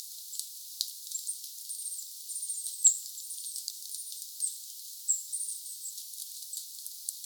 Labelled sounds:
Golden-crowned Kinglet (Regulus satrapa)
- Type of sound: call
- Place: Julian L. Capik Nature Preserve (near Sayreville), Middlesex County, New Jersey, United States
- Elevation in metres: 10
- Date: 2022-02-25 12:00
- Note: pinelands